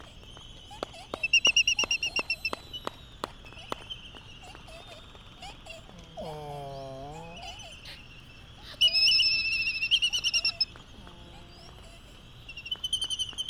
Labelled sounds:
Laysan Albatross (Phoebastria immutabilis)
- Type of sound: call
- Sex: female, male
- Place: Sand Island, Midway Atoll, United States
- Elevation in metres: 10
- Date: 2012-03-16 18:40
- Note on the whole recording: Laysan albatross soundscape ... not filtered ... pair of open lavalier mics ... pair dancing ... voices ... doors opening ... windblast